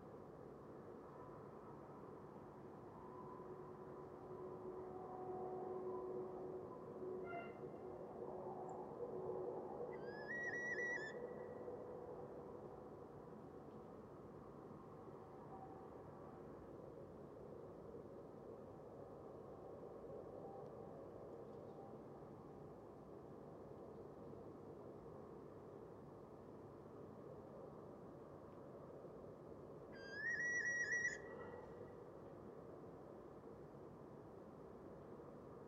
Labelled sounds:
Western Barn Owl (Tyto alba)
- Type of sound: flight call